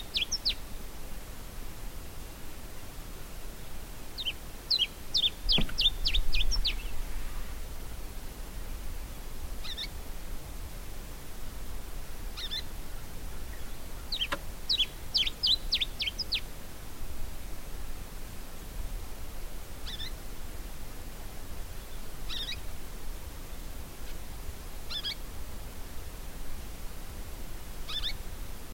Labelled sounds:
Cape Bunting (Emberiza capensis)
- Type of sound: call